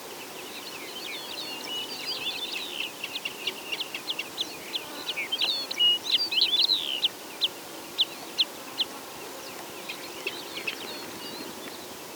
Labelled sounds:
Lapland Longspur (Calcarius lapponicus)
- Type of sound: song
- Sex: male, uncertain
- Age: adult
- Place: Kautokeino kommune, Finnmark, Norway
- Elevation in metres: 320
- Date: 2021-07-03 04:30